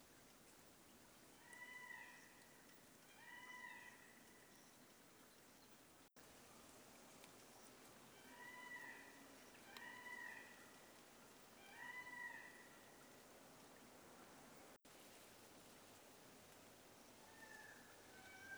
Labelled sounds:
Indian Peafowl (Pavo cristatus)
- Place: Benzú, Ceuta, Spain
- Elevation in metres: 40
- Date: 2023-03-20 20:00
- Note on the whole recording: There is more or less 30-60 seconds between a call and the next. They came from a farm. Could it be a species of falconry? Which one?